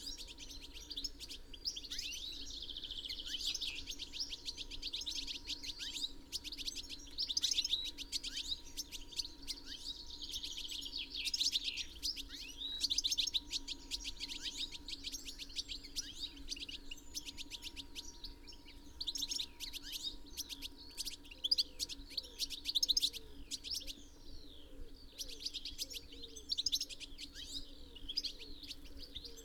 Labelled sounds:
European Goldfinch (Carduelis carduelis)